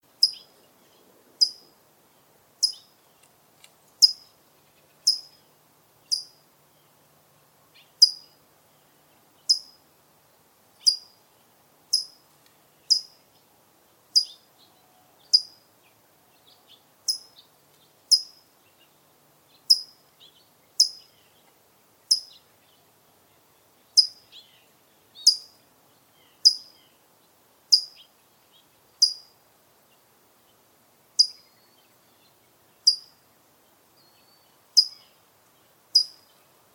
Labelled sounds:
California Towhee (Melozone crissalis)
- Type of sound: call
- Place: Putah Creek Riparian Area, Davis, Yolo Cty, California, United States
- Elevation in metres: 20
- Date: 2019-08-14 08:00